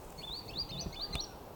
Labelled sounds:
Green Sandpiper (Tringa ochropus)
- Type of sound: flight call
- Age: adult
- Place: 大宁水库及其东部永定河废弃河道, Beijing, China
- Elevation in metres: 45
- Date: 2022-05-14 06:00